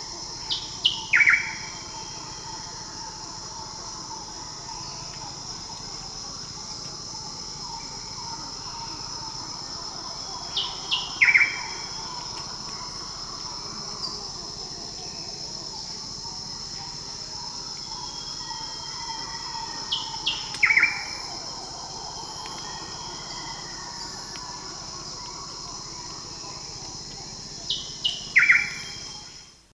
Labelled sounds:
Buff-breasted Wren (Cantorchilus leucotis)
- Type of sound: song